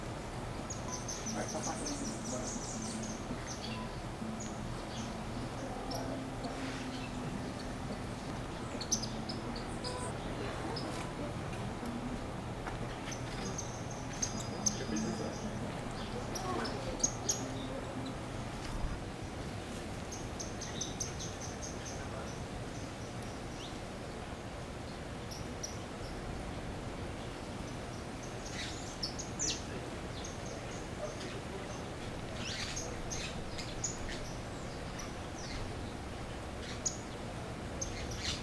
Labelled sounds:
Sick's Swift (Chaetura meridionalis)
- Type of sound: flight call
- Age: adult
- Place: São Sebastião, Praia da Juréia São Paulo-SP Brasil, Brazil
- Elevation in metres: 10
- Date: 2022-09-27 11:22
- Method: in the hand